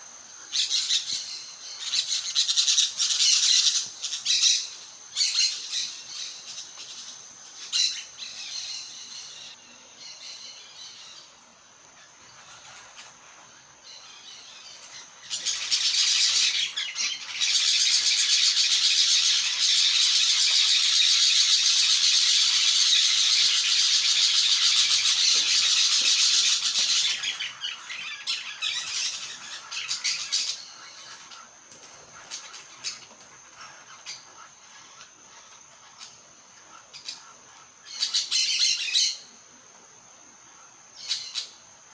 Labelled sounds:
Orange-chinned Parakeet (Brotogeris jugularis)
- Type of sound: call, song
- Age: adult
- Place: El Valle de Antón, Coclé Province, Panama
- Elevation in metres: 600
- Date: 2021-10-20 13:00
- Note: Parakeets squabbling and fighting over some fruits (mangotins) they were eating